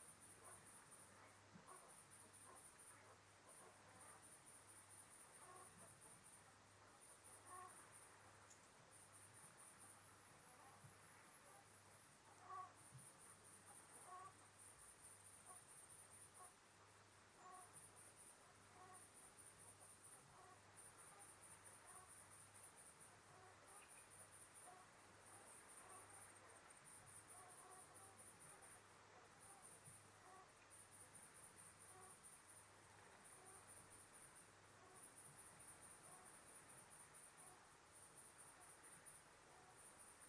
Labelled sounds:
Brant Goose (Branta bernicla)
- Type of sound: nocturnal flight call